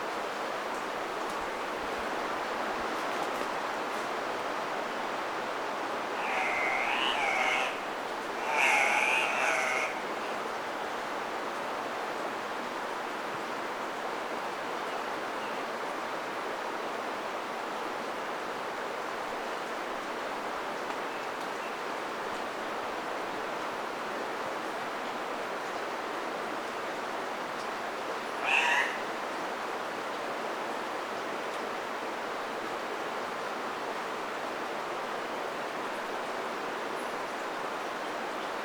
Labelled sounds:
Andean Cock-of-the-rock (Rupicola peruvianus)
- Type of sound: song